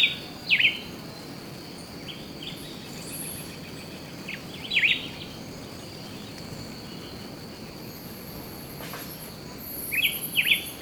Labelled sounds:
Black-whiskered Vireo (Vireo altiloquus)
- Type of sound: song